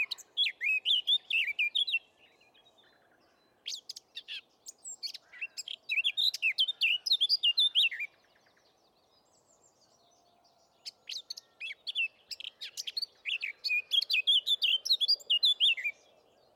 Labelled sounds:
Eurasian Blackcap (Sylvia atricapilla)
- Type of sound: song